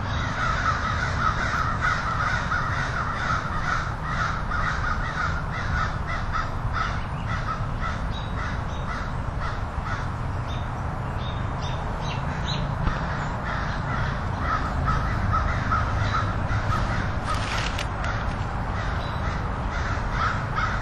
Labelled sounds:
American Crow (Corvus brachyrhynchos)
- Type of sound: call